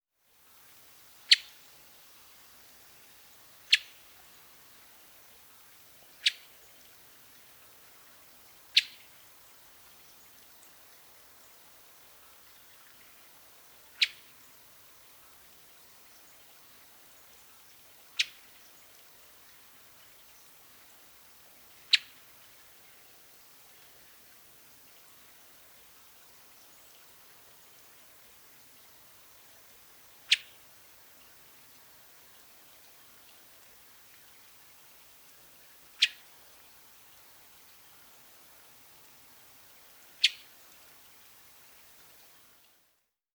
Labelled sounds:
Hepatic Tanager (Piranga hepatica)
- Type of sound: call
- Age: adult
- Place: Madera Canyon area, AZ, United States
- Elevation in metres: 1500
- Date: 2022-05-04 18:53